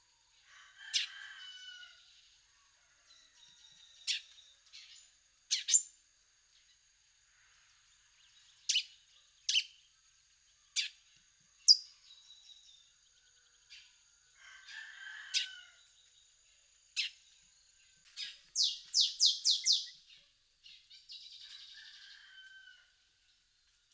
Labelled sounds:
White-throated Towhee (Melozone albicollis)
- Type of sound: song